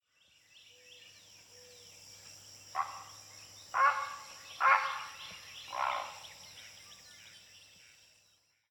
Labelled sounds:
Great Blue Heron (Ardea herodias)
- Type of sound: call, flight call
- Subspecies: wardi
- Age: adult
- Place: Savannah, Chatham County, Georgia, United States
- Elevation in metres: 10
- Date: 2020-06-04 07:30
- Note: Clear calls as the bird is flying away toward its nest